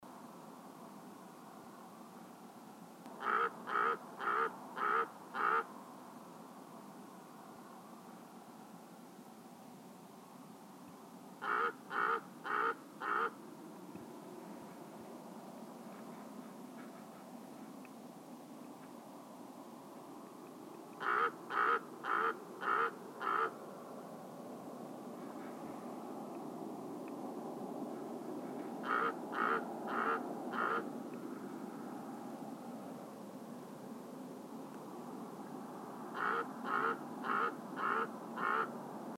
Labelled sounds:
Brown-necked Raven (Corvus ruficollis)
- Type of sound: call
- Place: Hegra, AlUla, Al Madinah Province, Saudi Arabia
- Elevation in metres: 950
- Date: 2021-12-12 09:50
- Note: At the time of the observation I was unable to see any brown tinge to the head and neck, and thought these (a pair present) were Fan-tailed Ravens. However, the sounds most closely resemble Brown-necked Ravens. Unfortunately I was unable to look closely at the birds whilst making the recording. The same birds as XC741231